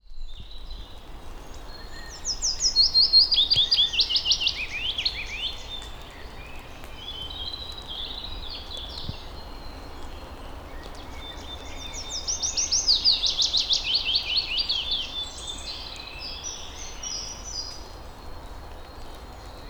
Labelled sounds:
Willow Warbler (Phylloscopus trochilus)
- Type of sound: song
- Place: Karczma Borowa -- Międzylesie, Leszno, Wielkopolskie, Poland
- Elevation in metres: 110
- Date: 2022-04-21 7:33
- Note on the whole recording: Bird singing while feeding in the high canopy of a pine tree. A copse near a larger forest, fields and allotment grounds. Drizzle all morning. No edits. Zoom F3 + Rode NTG5